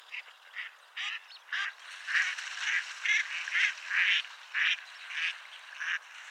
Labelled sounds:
Mexican Duck (Anas diazi)
- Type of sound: alarm call, call
- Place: Parque Estatal Sierra Morelos, Toluca de Lerdo, Toluca, Estado de México, Mexico
- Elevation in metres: 2700
- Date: 2022-02-14 07:30